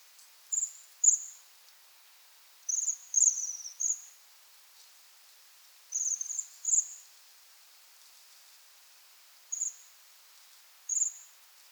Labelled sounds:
Bohemian Waxwing (Bombycilla garrulus)